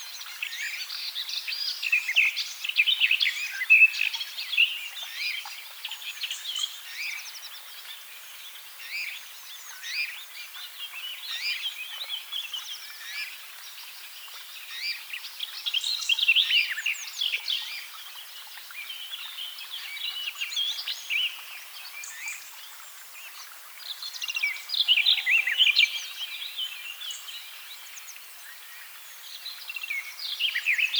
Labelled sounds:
Garden Warbler (Sylvia borin)
- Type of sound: song